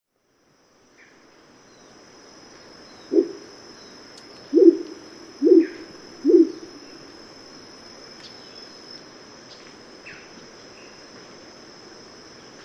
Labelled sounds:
Barking Imperial Pigeon (Ducula latrans)
- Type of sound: song
- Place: Vunisea - Namara Road, Kadavu, Fiji
- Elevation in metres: 100
- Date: 2012-06-28 16:23
- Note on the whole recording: Natural vocalisation. Song of a bird sitting in top strata of secondary forest. Recording Equipment: Telinga Pro 7 Stereo Dat Mic, Sound Devices 702